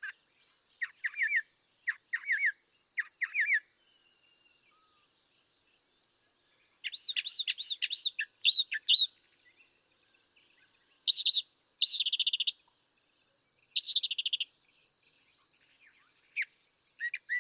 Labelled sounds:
Northern Mockingbird (Mimus polyglottos)